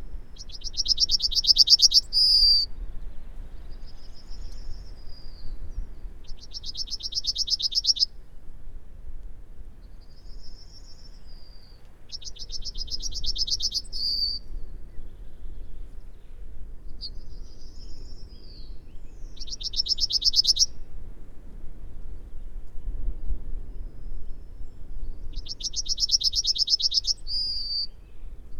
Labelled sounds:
Yellowhammer (Emberiza citrinella)
- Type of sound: song